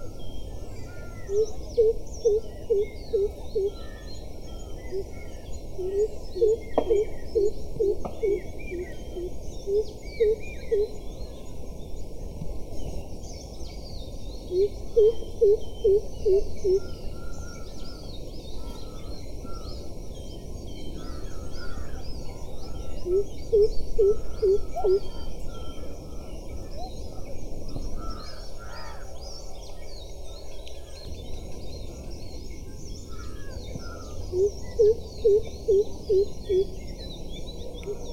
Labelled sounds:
Greater Coucal (Centropus sinensis)
- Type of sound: call